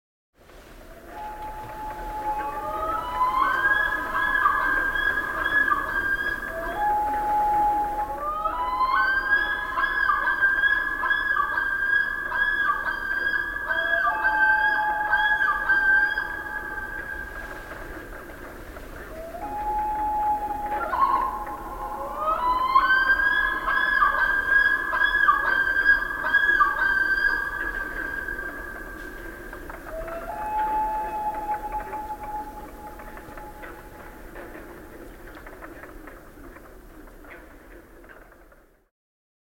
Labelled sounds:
Common Loon (Gavia immer)
- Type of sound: call, song
- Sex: female, male
- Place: Stratford, Le Granit Regional County Municipality, Quebec, Canada
- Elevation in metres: 300
- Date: 2010-07-11 22:10
- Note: Recorded July 11th 2010 at 22h10 in the region of the Provincial Park of Frontenac, Québec, Canada. Use of a Telinga parabolic dish with an Sennheiser omnidirectional microphone M20 and a Sound Device 744T digital recorder